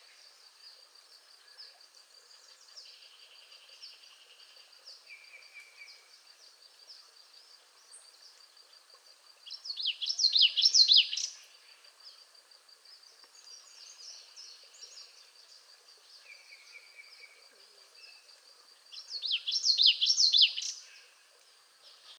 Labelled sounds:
Common Yellowthroat (Geothlypis trichas)
- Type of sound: song